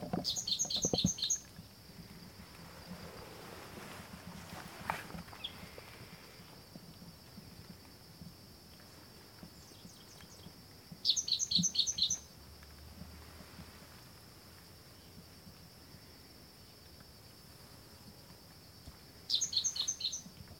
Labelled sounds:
Green Warbler-Finch (Certhidea olivacea)
- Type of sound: song
- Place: Tomas de Berlanga (Santo Tomas) (near Santo Tomás), Isabela, Islas Galápagos, Ecuador
- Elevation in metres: 1000
- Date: 2022-11-02 10:00